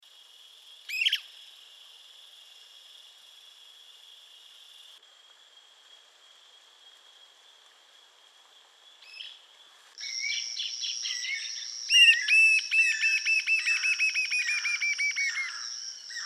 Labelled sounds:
Narrow-billed Woodcreeper (Lepidocolaptes angustirostris)
- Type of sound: call, song
- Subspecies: bivittatus
- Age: adult
- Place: Laney Rickman Nature Reserve, Beni Department, Bolivia
- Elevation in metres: 150
- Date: 2021-11-09 08:56
- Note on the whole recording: one call, then interval shortened at 0:05 for one more call, much more distant, from the same bird; shortened at 0:10 for a song; shortened at 0:20, two birds in view 5-8m up on big trunks, two burry calls; shortened at 0:23, two calls